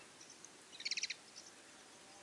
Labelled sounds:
Common Linnet (Linaria cannabina)
- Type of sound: flight call
- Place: Lawki Swamp, Biebrza NP, Gm. Trzcianne, moniecki, podlaskie, Poland
- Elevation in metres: 100
- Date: 2020-06-16 8:40